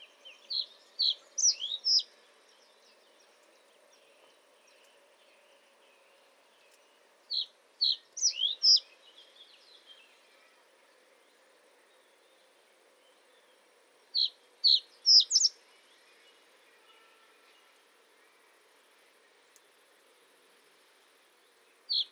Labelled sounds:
Common Reed Bunting (Emberiza schoeniclus)
- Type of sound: song
- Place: Forêt Domaniale de Rambouillet (near Gambaiseuil), Yvelines, Île-de-France, France
- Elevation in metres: 170
- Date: 2020-06-26 21:30